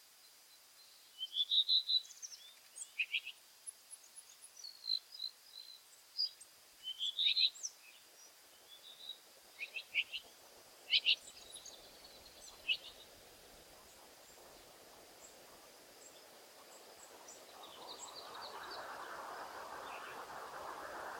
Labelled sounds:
Semicollared Flycatcher (Ficedula semitorquata)
- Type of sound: song